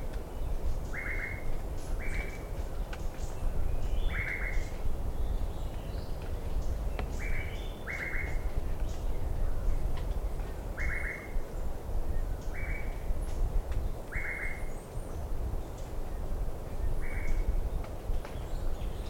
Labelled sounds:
Schwartz's Antthrush (Chamaeza turdina)
- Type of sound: call